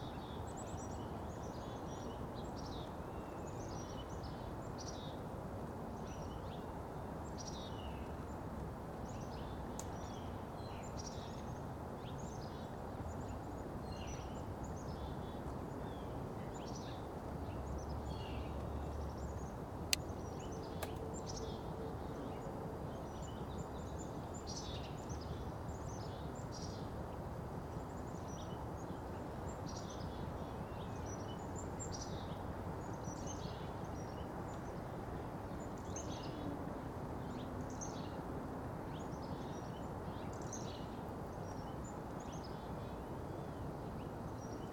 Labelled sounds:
Black-capped Chickadee (Poecile atricapillus)